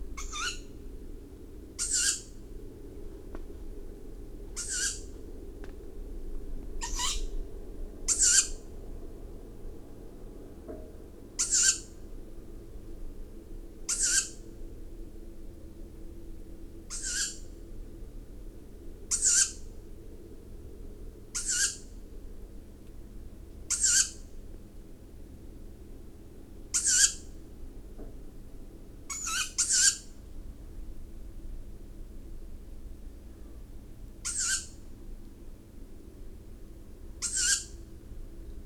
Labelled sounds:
Tawny Owl (Strix aluco)
- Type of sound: call